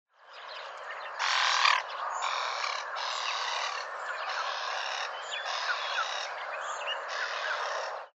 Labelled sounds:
Ring-necked Dove (Streptopelia capicola)
- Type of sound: call
- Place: Polokwane Game Reserve, Polokwane, Limpopo, South Africa
- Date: 2013-02-04 07:00